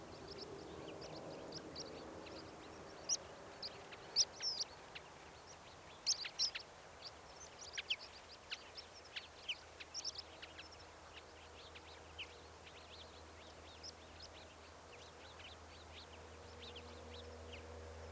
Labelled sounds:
Brambling (Fringilla montifringilla)
- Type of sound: flight call
- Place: Armorique Natural Regional Park (near Ouessant), Finistère, Bretagne, France
- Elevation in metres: 30
- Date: 2018-10-30 09:00